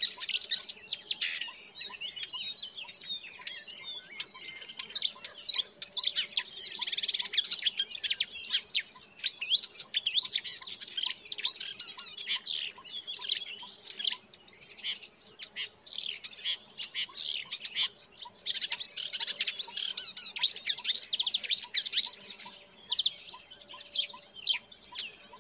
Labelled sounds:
Marsh Warbler (Acrocephalus palustris)